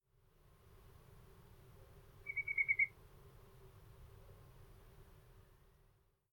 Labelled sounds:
Eurasian Whimbrel (Numenius phaeopus)
- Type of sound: nocturnal flight call
- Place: Gurranabraher, Cork City, County Cork, Ireland
- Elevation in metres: 70
- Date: 2020-04-27 23:38
- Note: One burst of nocturnal flight calls from presumably a lone Eurasian Whimbrel at 11.38pm. Some amplification and noise reduction applied on Audacity